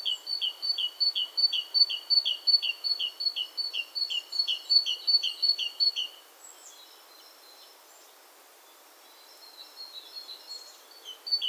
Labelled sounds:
Great Tit (Parus major)
- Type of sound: song